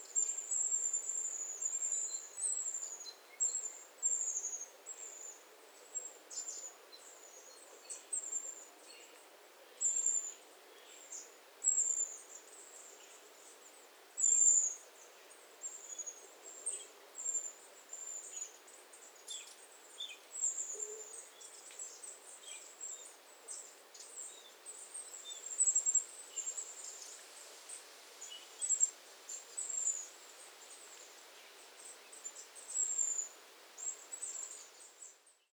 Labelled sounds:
Black-throated Bushtit (Aegithalos concinnus)
- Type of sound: call